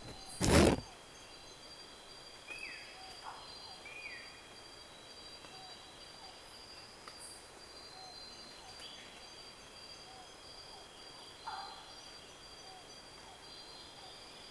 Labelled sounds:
Spotted Wood Kingfisher (Actenoides lindsayi)
- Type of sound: call